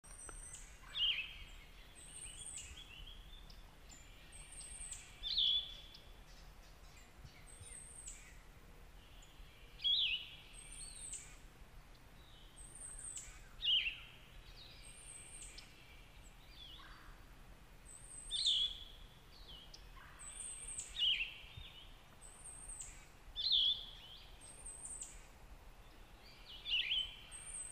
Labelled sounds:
Yellow-throated Vireo (Vireo flavifrons)
- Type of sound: song
- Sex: male
- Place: Ashland, Clay County, Alabama, United States
- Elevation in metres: 240
- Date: 2017-04-01 07:30
- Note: No modification, bird singing from oak tree in mixed woodland about 50 feet aboveground